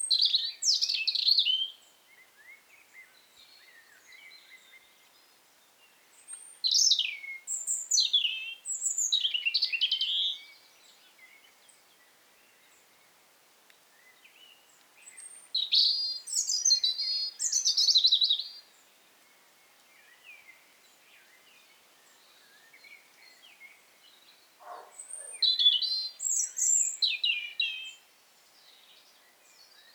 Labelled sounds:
European Robin (Erithacus rubecula)
- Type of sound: song